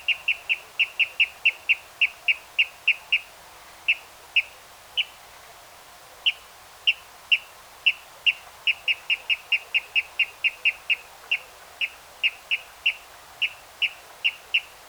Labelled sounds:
Water Rail (Rallus aquaticus)
- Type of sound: song